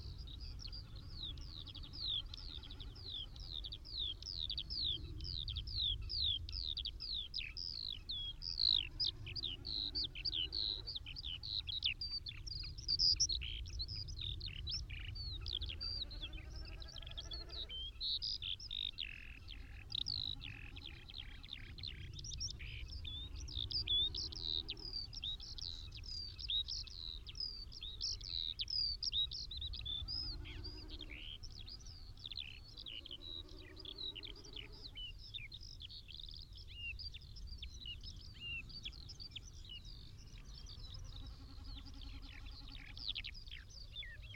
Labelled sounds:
Common Snipe (Gallinago gallinago)